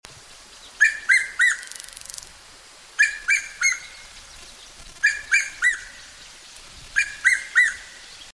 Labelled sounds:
Red-chested Cuckoo (Cuculus solitarius)
- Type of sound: song
- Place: B8 rest stop (150km from Divundu), Namibia
- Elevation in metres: 1200
- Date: 2009-11-19 12:52